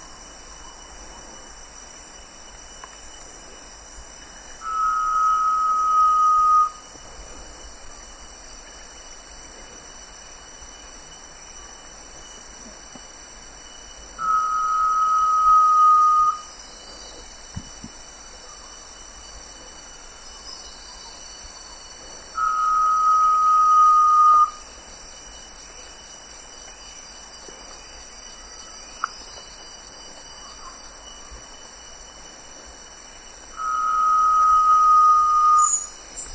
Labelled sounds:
Blue-banded Pitta (Erythropitta arquata)
- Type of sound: song